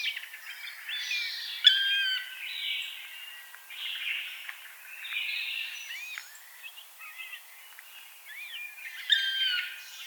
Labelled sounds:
Black Woodpecker (Dryocopus martius)